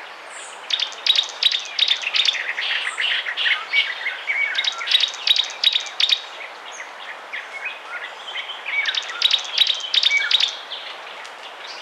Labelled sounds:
Grey-backed Camaroptera (Camaroptera brevicaudata)
- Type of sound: song